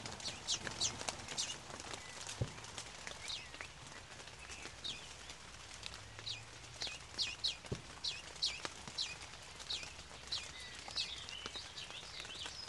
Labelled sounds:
House Sparrow (Passer domesticus)
- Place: Arrondissement de Clermont (near Airion), Oise, Hauts-de-France, France
- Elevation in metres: 80
- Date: 2021-06-29 21:00
- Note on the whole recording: Hello ! I would like to know what bird species is singing and the one which is calling, knowing there is a common blackbird which is also singing on the recording. I thought about a warbler (it might be a garden or a melodious warbler) for the bird singing but not sure and may be a sparrow for the calls. Thank you very much !